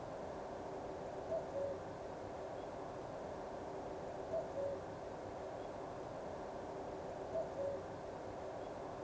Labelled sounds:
Common Cuckoo (Cuculus canorus)
- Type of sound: call
- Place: Saja and Nansa valleys (near Puente San Miguel), Cantabria, Cantabria, Spain
- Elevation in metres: 40
- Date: 2020-04-29 05:51